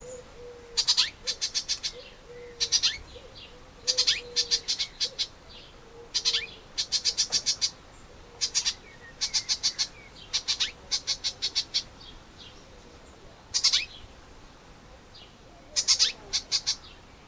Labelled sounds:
Icterine Warbler (Hippolais icterina)
- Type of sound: call
- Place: Pieterzijl, Netherlands
- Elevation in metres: 0
- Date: 2010-07-01 19:15